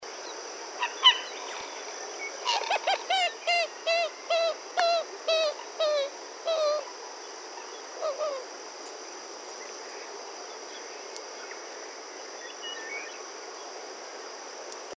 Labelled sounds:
Common Gallinule (Gallinula galeata)
- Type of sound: call
- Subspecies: sandvicensis
- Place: Hanalei NWR, Kauai County, Hawaii, United States
- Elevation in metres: 10
- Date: 2015-04-06 09:30
- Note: Natural vocalizations from two birds in taro fields